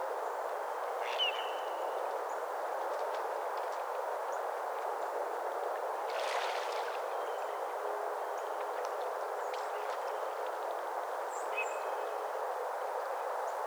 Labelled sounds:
Mallard (Anas platyrhynchos)
- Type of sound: call
- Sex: male
- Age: adult
- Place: Lenape Park (near Cranford), Union County, New Jersey, United States
- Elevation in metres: 20
- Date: 2022-12-17 07:00